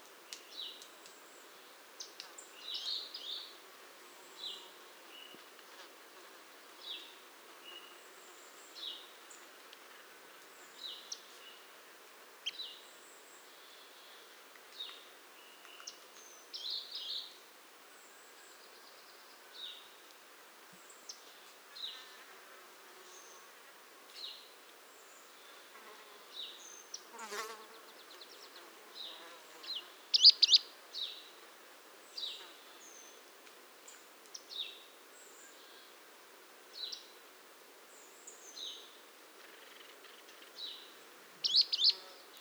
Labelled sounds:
Northern Tufted Flycatcher (Mitrephanes phaeocercus)
- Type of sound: call